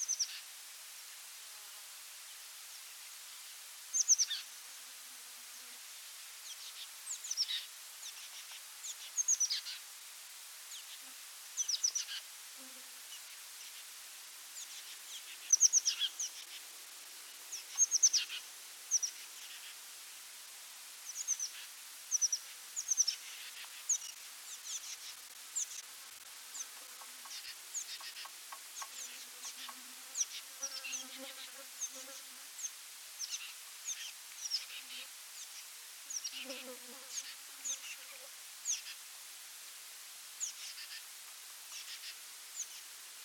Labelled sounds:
Oak Titmouse (Baeolophus inornatus)
- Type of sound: call